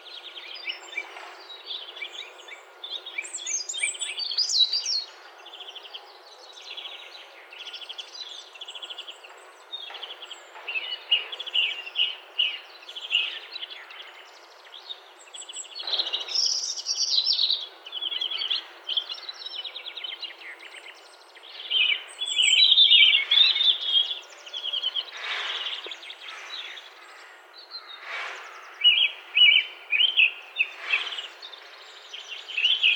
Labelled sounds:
Song Thrush (Turdus philomelos)
- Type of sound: song